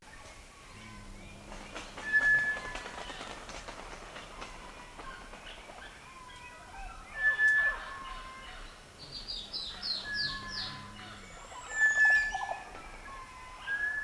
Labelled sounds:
Cinereous Tinamou (Crypturellus cinereus)
- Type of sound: song
- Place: PNN Chiribiquete, Solano, Caquetá, Colombia
- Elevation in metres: 350
- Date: 2001-02-01